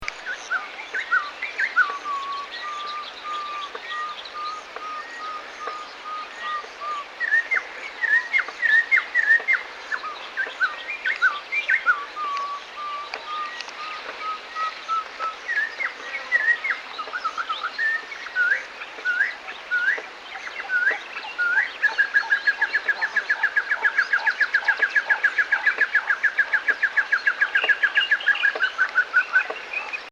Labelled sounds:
Snowy-crowned Robin-Chat (Cossypha niveicapilla)
- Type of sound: song
- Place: Rwanda Kibungo area, Rwanda
- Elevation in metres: 1385
- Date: 2010-04-25 10:28